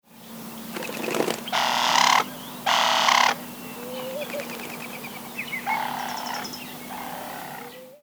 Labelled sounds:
Ring-necked Dove (Streptopelia capicola)
- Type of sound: flight call
- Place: Bushwillow Estate, Vaalkop Dam Nature Reserve, near Beestekraal, North West, South Africa
- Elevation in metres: 1000
- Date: 2016-12-24 09:30
- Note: The raucous flight call